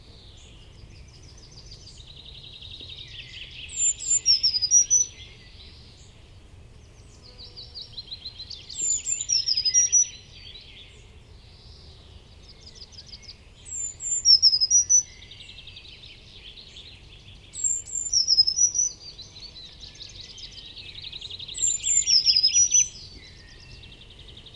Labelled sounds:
Eurasian Blue Tit (Cyanistes caeruleus)
- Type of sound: song
- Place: Trögden, Uppsala län, Sweden
- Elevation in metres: 10
- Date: 2018-05-26 12:30